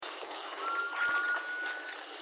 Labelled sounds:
Rufous-throated Partridge (Arborophila rufogularis)
- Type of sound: call
- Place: pangot uttarakhand, India
- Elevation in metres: 2200
- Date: 2016-04-05 08:30